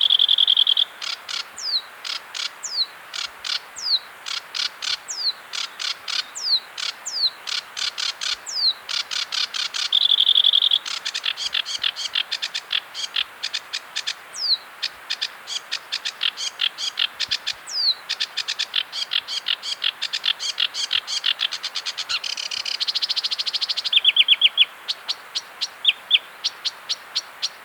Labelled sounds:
Sedge Warbler (Acrocephalus schoenobaenus)
- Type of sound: song